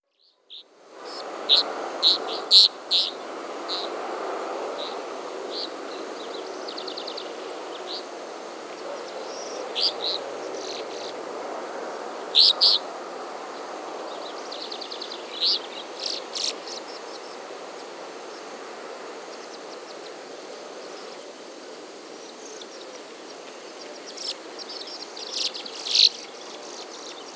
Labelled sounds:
White-rumped Swallow (Tachycineta leucorrhoa)
- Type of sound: flight call, song
- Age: adult
- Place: Campo Mourão, estado do Paraná., Brazil
- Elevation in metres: 500
- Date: 2022-12-03 11:30